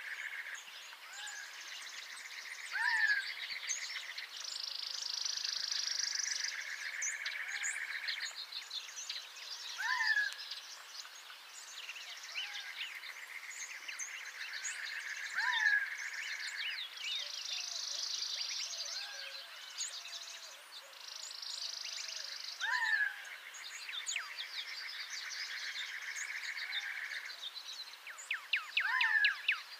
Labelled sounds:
Chipping Sparrow (Spizella passerina)